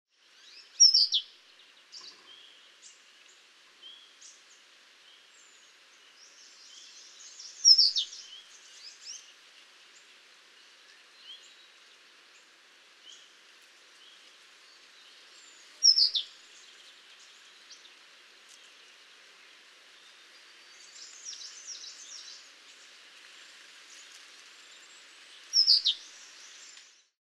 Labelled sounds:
Whiskered Yuhina (Yuhina flavicollis)
- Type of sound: song
- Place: Eagle Nest, Bompu camp area, Arrunachal Pradesh, India
- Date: 2018-04-01 10:30